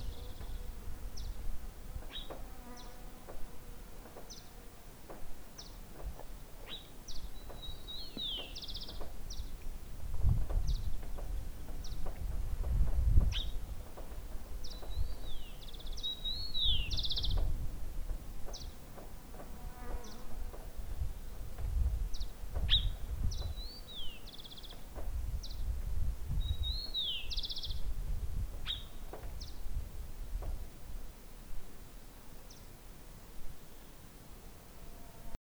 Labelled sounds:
Ornate Tinamou (Nothoprocta ornata)
- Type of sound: Song